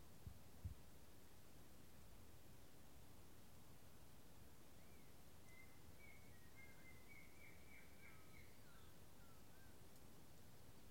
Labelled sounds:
White-browed Antpitta (Hylopezus ochroleucus)
- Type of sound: song